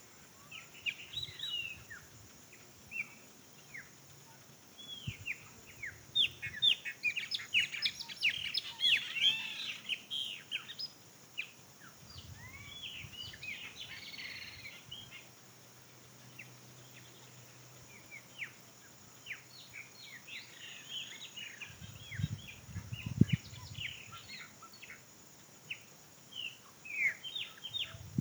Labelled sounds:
Chopi Blackbird (Gnorimopsar chopi)
- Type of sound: song
- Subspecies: chopi
- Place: Aldeia Velha, Brazil
- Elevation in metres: 50
- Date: 2021-08-25 09:10